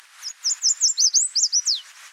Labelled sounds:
Mangrove Warbler (Setophaga petechia)
- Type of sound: song
- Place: Washington-Slagbaai National Park, Bonaire, Netherlands
- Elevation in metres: 0
- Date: 2012-05-27 12:16